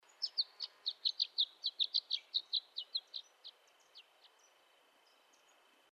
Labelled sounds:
Violet-green Swallow (Tachycineta thalassina)
- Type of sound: flight call
- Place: Portal, Arizona, United States
- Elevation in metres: 1400
- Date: 2015-05-26 19:11
- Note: calls from a few birds in flight